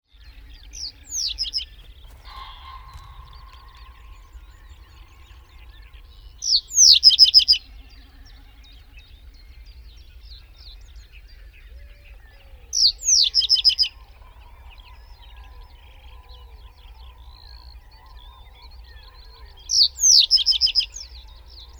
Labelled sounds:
Common Reed Bunting (Emberiza schoeniclus)
- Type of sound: song
- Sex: male
- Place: Gmina Kampinos (near Kampinos), warszawski zachodni, mazowieckie, Poland
- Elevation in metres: 90
- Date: 2020-04-17 8:00